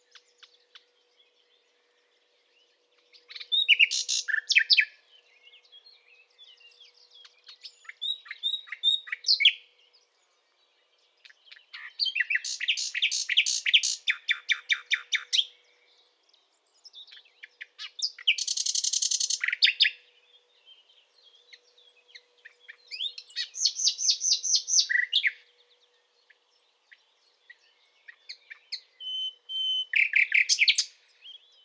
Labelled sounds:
Common Nightingale (Luscinia megarhynchos)
- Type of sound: song